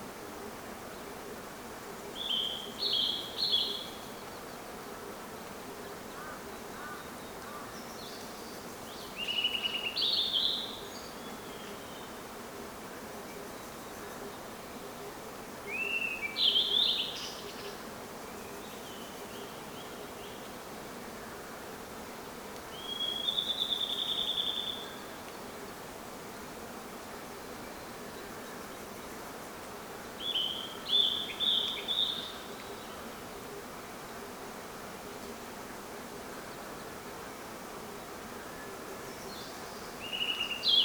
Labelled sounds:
Yellow-rumped Flycatcher (Ficedula zanthopygia)
- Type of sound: song